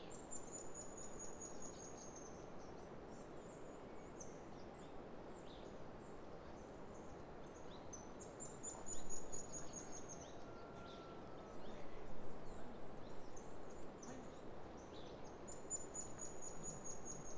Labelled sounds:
Ash-browed Spinetail (Cranioleuca curtata)
- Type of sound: song